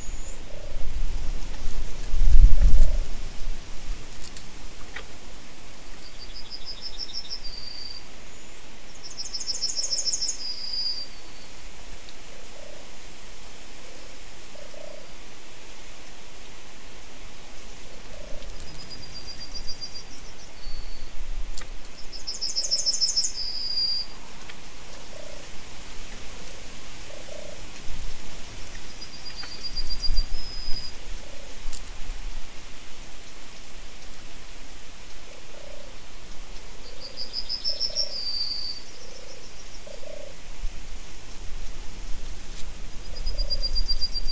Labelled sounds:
Yellowhammer (Emberiza citrinella)
- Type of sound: song